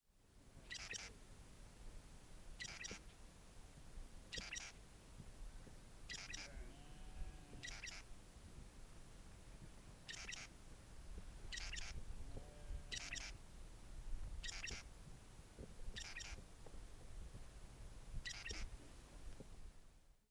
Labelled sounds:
Great Grey Shrike (Lanius excubitor)
- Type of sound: song
- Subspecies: elegans
- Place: Erg Chebbi, Morocco
- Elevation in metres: 750
- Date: 2015-12-18 09:30
- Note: Elegans; singing from close by in low bush